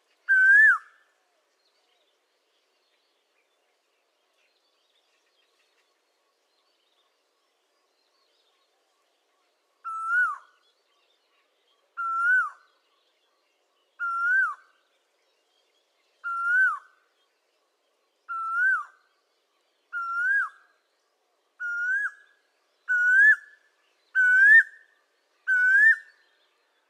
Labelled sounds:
Asian Koel (Eudynamys scolopaceus)
- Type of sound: song